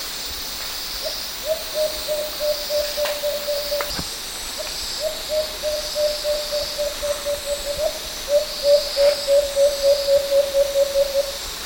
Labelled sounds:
White-eared Brown Dove (Phapitreron leucotis)
- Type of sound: song
- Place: PICOP, Bislig, Mindanao, Philippines
- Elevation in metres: 160
- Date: 2015-01-25 10:00